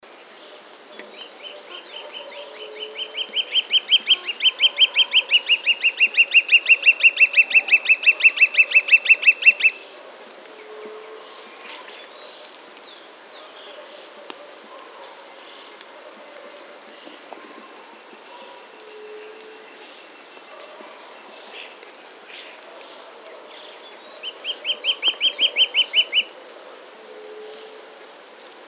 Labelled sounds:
Planalto Woodcreeper (Dendrocolaptes platyrostris)
- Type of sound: song
- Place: Turvo, Turvo, Paraná, Brazil
- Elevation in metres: 1000
- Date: 2014-11-25 09:30